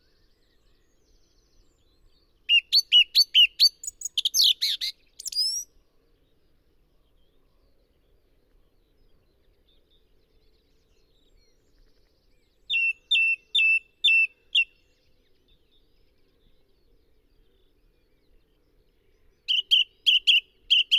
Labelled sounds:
Song Thrush (Turdus philomelos)
- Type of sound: song